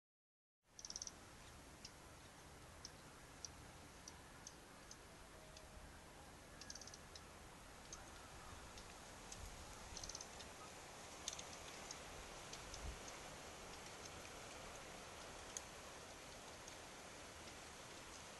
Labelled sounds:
Red-breasted Flycatcher (Ficedula parva)
- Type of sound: call
- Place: Ramat Negev Regional Council, Southern District, Israel
- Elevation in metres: 340
- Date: 2013-10-09 09:30